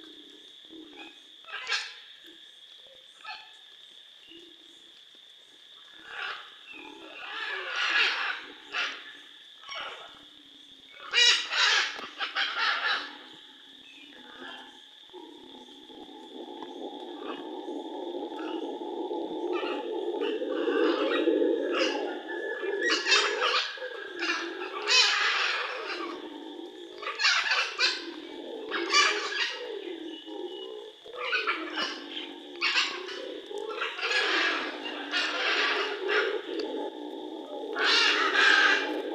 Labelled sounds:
Blue-and-yellow Macaw (Ara ararauna)
- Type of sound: call